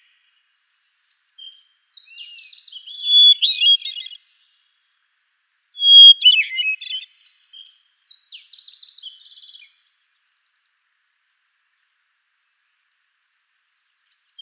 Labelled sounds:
Hermit Thrush (Catharus guttatus)
- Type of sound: song